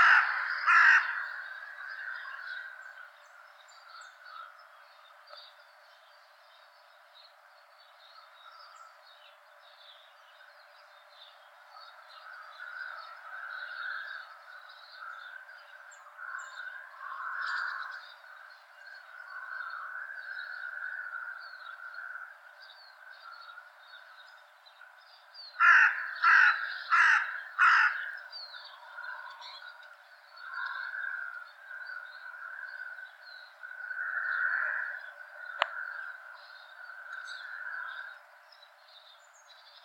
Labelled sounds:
Carrion Crow (Corvus corone)
- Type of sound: call